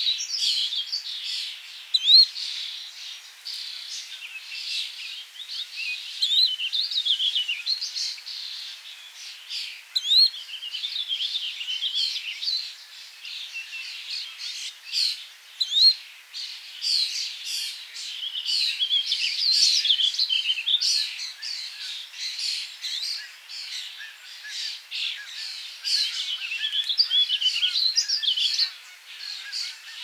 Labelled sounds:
Yellow-bellied Flycatcher (Empidonax flaviventris)
- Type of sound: call